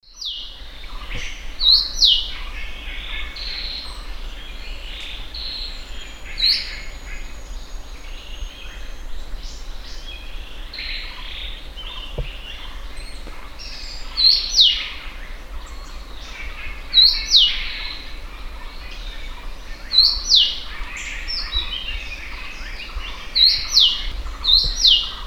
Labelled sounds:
Buff-breasted Babbler (Pellorneum tickelli)
- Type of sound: call, song
- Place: Thi Nuey Station, Thung Yai Naresuan Wildlife Sanctuary, Thailand
- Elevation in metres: 800
- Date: 2015-04-15 09:30